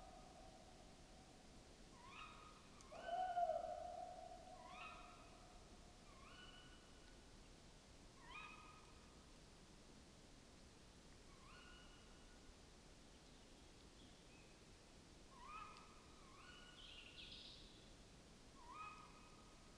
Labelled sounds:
Tawny Owl (Strix aluco)
- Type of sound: song